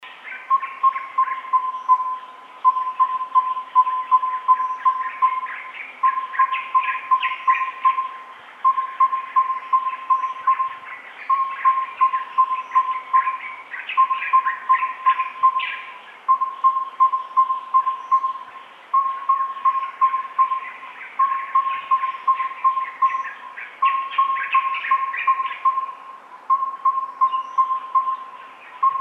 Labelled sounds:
Yellow-rumped Tinkerbird (Pogoniulus bilineatus)
- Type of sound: song
- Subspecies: jacksoni
- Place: Eastern part of road into Kakamega Forest, Kenya
- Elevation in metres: 1600
- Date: 2018-11-21 15:11